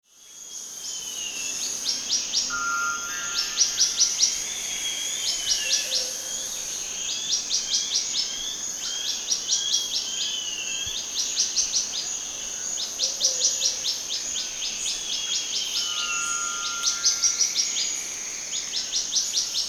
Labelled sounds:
Plain Xenops (Xenops minutus)
- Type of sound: song
- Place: French Guiana Mont Itoupé, French Guiana
- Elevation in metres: 750
- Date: 2010-10-08